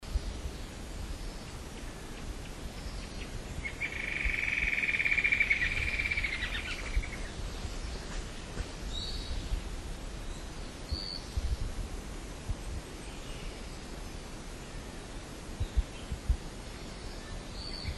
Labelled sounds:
Black-capped Antwren (Herpsilochmus atricapillus)
- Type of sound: song
- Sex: female, male
- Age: adult
- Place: RPPN Brejo, Saloá, Pernambuco, Brazil
- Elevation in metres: 900
- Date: 2009-06-30 07:00